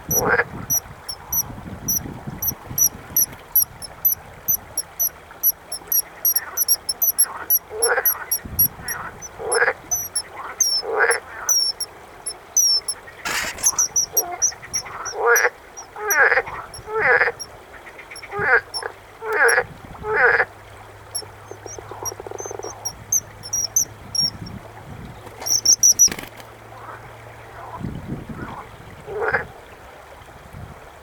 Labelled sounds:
Common Kingfisher (Alcedo atthis)
- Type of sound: call